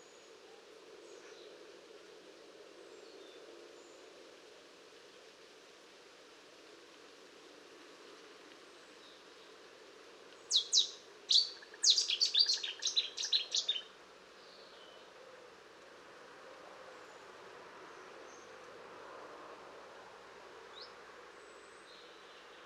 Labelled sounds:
Cetti's Warbler (Cettia cetti)
- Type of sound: song